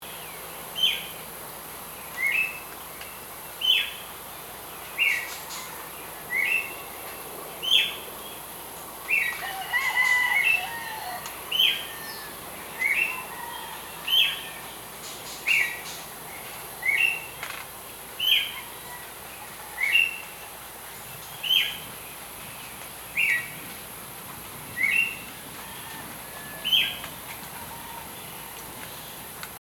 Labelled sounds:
Red-crested Cardinal (Paroaria coronata)
- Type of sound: song
- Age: adult
- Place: Koloa, Kauai County, Hawaii, United States
- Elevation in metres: 30
- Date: 2023-12-28 07:00
- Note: About 10m away in suburban area